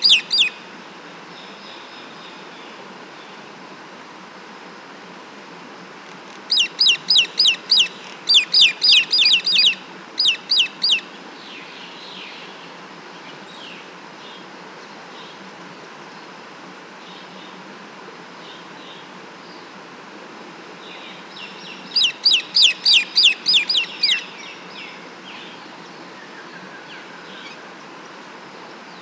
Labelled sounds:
Common Myna (Acridotheres tristis)
- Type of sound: song